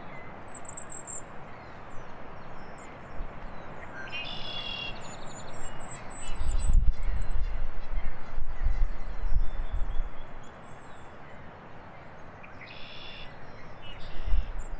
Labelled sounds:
Golden-crowned Kinglet (Regulus satrapa)